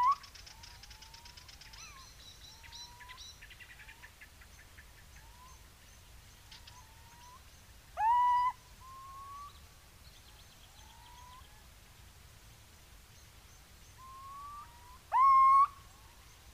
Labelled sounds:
Little Owl (Athene noctua)